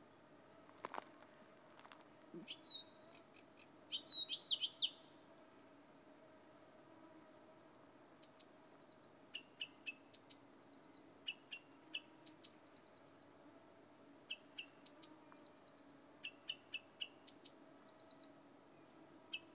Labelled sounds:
Blyth's Reed Warbler (Acrocephalus dumetorum)
- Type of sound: song